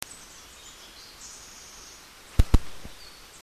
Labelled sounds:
Cinnamon Flycatcher (Pyrrhomyias cinnamomeus)
- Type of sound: call
- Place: La Aurora, Galan, Yariguies, Santander, Colombia
- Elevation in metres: 2700